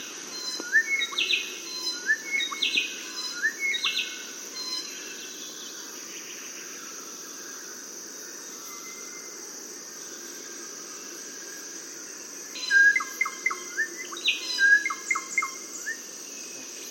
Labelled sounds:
Spangled Drongo (Dicrurus bracteatus)
- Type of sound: song
- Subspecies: morotensis
- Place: Primary hill forest, East Morotai, Morotai Island, North Maluku, Indonesia
- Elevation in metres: 450
- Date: 2017-07-13 08:00